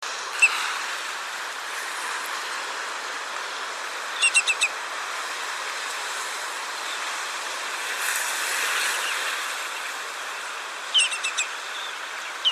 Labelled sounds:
Eurasian Whimbrel (Numenius phaeopus)
- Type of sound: call
- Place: Praia Norte, Viana do Castelo, Portugal
- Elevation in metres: 0
- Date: 2019-09-28 17:19